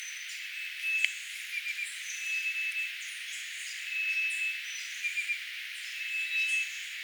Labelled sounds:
Chestnut-breasted Wren (Cyphorhinus thoracicus)
- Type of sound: song
- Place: Pereira, Risaralda el cedral, Colombia
- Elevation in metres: 2100
- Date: 2018-09-21 06:40